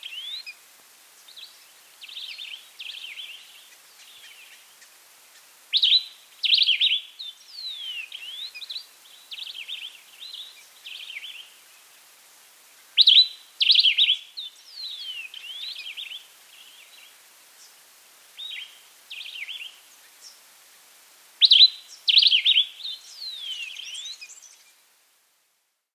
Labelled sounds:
Sombre Greenbul (Andropadus importunus)
- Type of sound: song